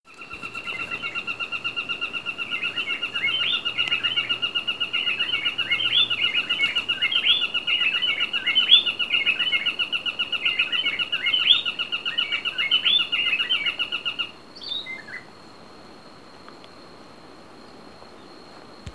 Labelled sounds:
Narino Tapaculo (Scytalopus vicinior)
- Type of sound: song
- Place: RNA Las Tangaras, Chocó., Colombia
- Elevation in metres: 1800
- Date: 2018-03-01 09:30